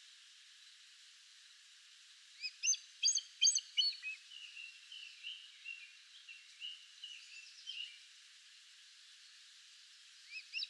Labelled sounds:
Common Black Hawk (Buteogallus anthracinus)
- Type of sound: call